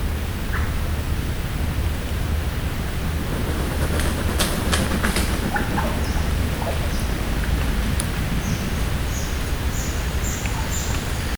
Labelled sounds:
Chestnut-headed Oropendola (Psarocolius wagleri)
- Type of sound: song